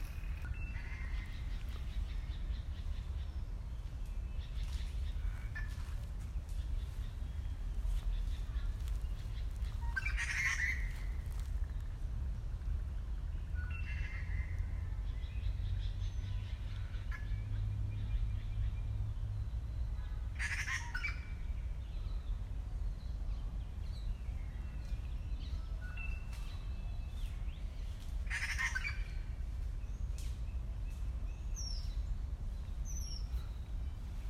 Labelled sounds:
Grey Treepie (Dendrocitta formosae)
- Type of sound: song